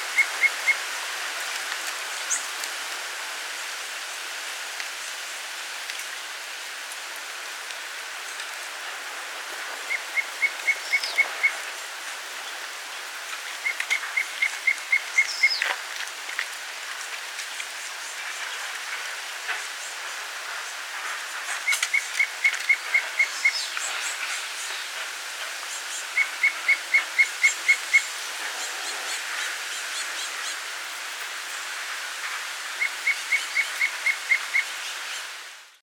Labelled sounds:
Northern White-fringed Antwren (Formicivora intermedia)
- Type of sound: song